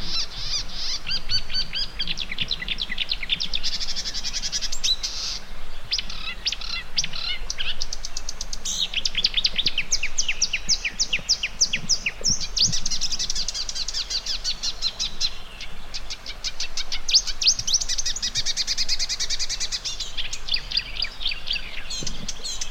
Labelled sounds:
Marsh Warbler (Acrocephalus palustris)
- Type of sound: song